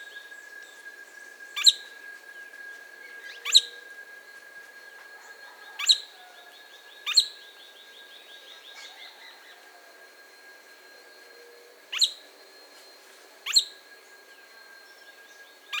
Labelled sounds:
Streaked Flycatcher (Myiodynastes maculatus)
- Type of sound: call
- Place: Mana Dulce, Cundinamarca, Colombia
- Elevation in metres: 380
- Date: 2020-03-22 10:30